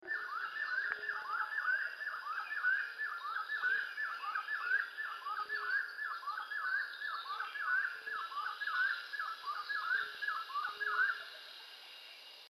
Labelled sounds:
Rufous-breasted Wood Quail (Odontophorus speciosus)
- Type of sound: song
- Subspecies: loricatus
- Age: adult
- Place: Refugio Volcanes, Samaipata, Florida, Santa Cruz Department, Bolivia
- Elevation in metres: 1000
- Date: 2021-11-24 05:54
- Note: not seen; fragment; just this one outburst in a long period